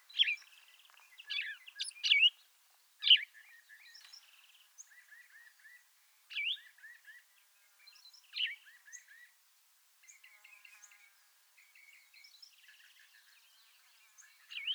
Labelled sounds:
Grey Vireo (Vireo vicinior)
- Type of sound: song